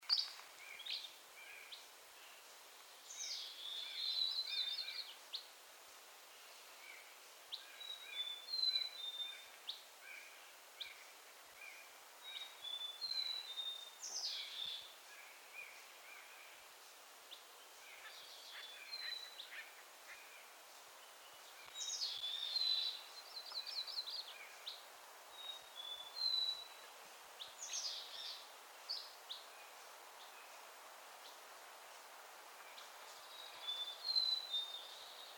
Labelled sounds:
American Dusky Flycatcher (Empidonax oberholseri)
- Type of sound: call, song
- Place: Middle Peak, San Diego, California, United States
- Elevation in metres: 1700
- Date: 1998-05-19
- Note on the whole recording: song and calls (mostly)